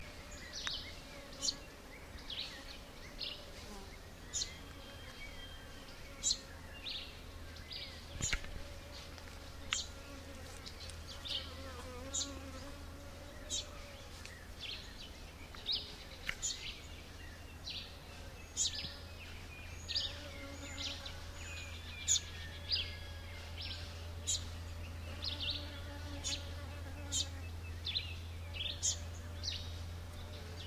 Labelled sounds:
Magnolia Warbler (Setophaga magnolia)
- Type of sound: call
- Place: Izalco, Sonsonate, Finca de Café de Sombra San Silvestre, El Salvador
- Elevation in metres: 897
- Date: 2013-04-30 08:00